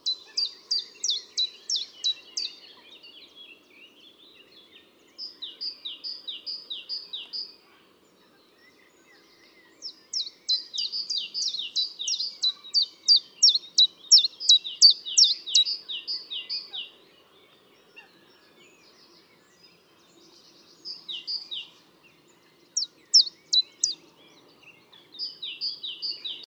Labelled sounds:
Common Chiffchaff (Phylloscopus collybita)
- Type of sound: song